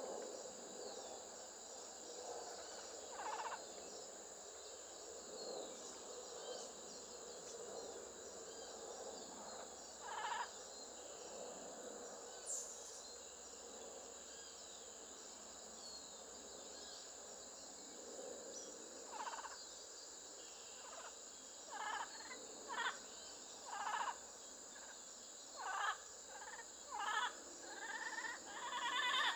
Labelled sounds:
Yellow-headed Amazon (Amazona oratrix)
- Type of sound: call